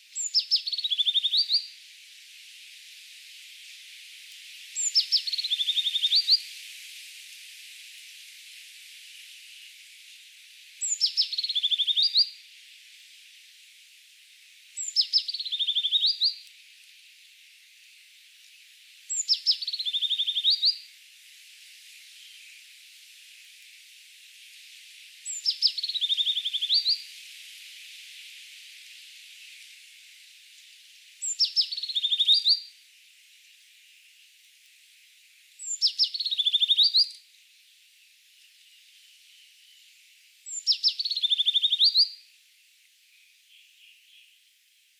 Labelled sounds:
Azure Tit (Cyanistes cyanus)